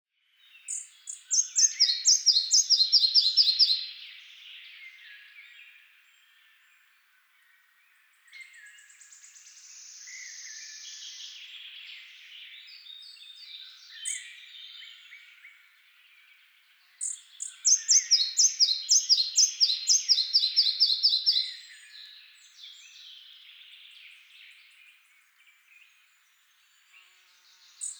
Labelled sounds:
Red-breasted Flycatcher (Ficedula parva)
- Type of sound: song
- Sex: male
- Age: adult
- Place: Białowieża Forest, Poland
- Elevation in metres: 150
- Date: 2020-05-23 17:00